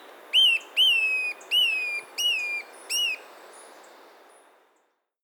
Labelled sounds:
Pale-edged Flycatcher (Myiarchus cephalotes)
- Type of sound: song
- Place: Reserva Forestal el Palmar - Casa, Corregimiento de Juntas, Ibagué, Tolima, Colombia
- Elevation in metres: 2100
- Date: 2020-08-26 09:00